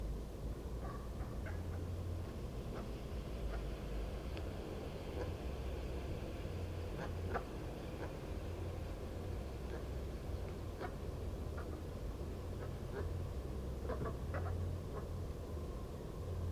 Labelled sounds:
Brant Goose (Branta bernicla)
- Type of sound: nocturnal flight call
- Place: Arrondissement de Caen (near Feuguerolles-Bully), Calvados, Normandie, France
- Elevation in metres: 60
- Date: 2022-09-19 02:25